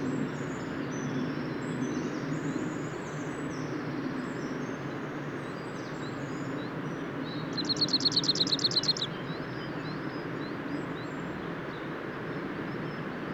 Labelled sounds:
Cirl Bunting (Emberiza cirlus)
- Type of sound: song